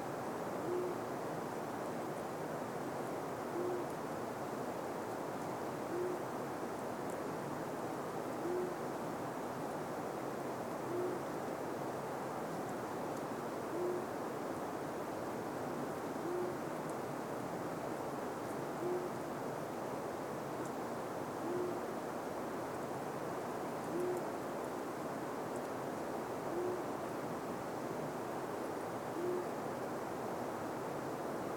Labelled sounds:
Long-eared Owl (Asio otus)
- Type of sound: song